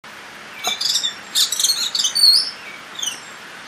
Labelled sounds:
Crested Becard (Pachyramphus validus)
- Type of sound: song
- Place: Nerópolis, Goiás-Fundação Paulo de Tarso, Brazil
- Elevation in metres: 850
- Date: 2018-01-11 10:29